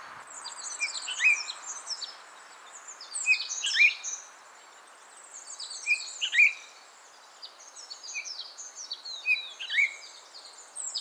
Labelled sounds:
Tenerife Blue Chaffinch (Fringilla teydea)
- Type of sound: call, song
- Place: Teno (near La Montañeta), Santa Cruz de Tenerife, Canarias, Spain
- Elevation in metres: 1000
- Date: 2017-04-12 15:17